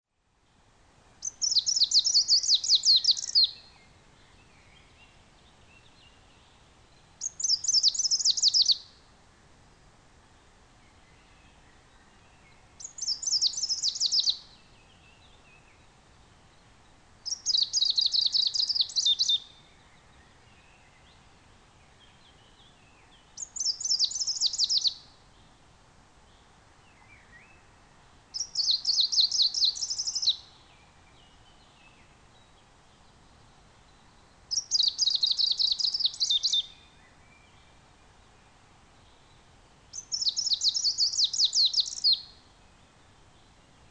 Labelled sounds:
Greenish Warbler (Phylloscopus trochiloides)
- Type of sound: song
- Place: Örskär, Uppland, Sweden
- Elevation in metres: 50
- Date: 2012-06-16 07:05
- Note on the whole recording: Same bird on XC108557 - XC108559